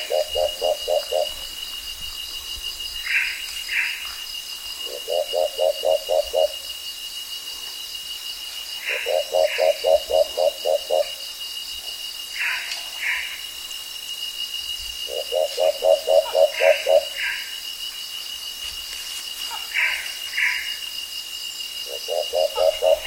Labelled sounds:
Alor Boobook (Ninox plesseni)
- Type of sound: song